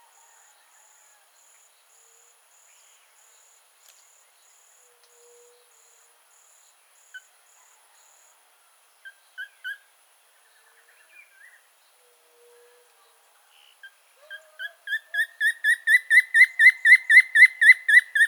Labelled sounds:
Cocoa Woodcreeper (Xiphorhynchus susurrans)
- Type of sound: song